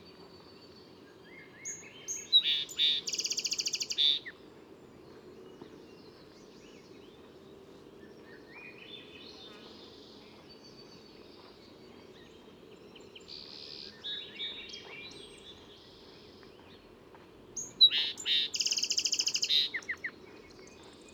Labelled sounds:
Song Sparrow (Melospiza melodia)
- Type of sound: song
- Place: Campbell Valley Regional Park, British Columbia, Canada
- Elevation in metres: 80
- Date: 2019-06-30 11:30